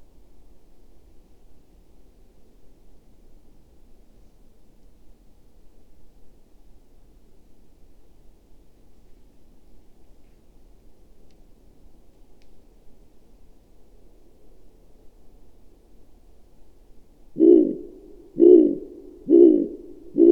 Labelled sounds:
Great Grey Owl (Strix nebulosa)
- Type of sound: song